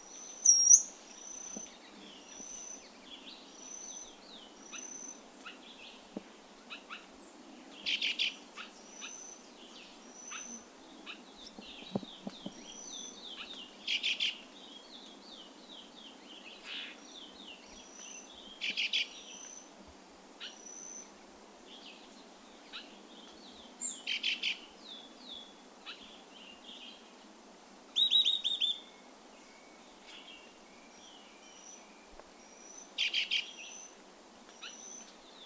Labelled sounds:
Violaceous Euphonia (Euphonia violacea)
- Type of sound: mimic tolmomyias flaviventris
- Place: Conde, State of Bahia, Brazil
- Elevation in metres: 100
- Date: 2014-02-01 06:00
- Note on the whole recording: FCF742 - Fonoteca Casa da Floresta